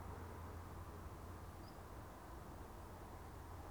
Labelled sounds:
Black Redstart (Phoenicurus ochruros)
- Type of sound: nocturnal flight call
- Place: Otegem, Belgium
- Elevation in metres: 30
- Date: 2024-03-20 21:21